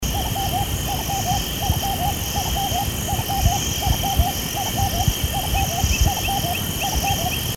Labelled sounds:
Vinaceous Dove (Streptopelia vinacea)
- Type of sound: song
- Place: Abuko Nature Reserve, Gambia
- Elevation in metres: 15